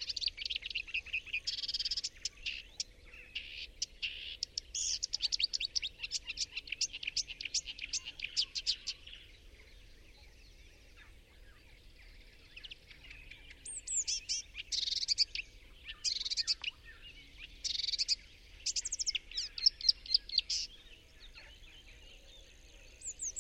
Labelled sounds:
Marsh Warbler (Acrocephalus palustris)
- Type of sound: song